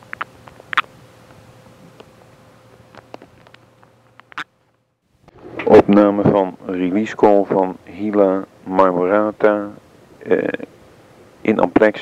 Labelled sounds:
Dendropsophus marmoratus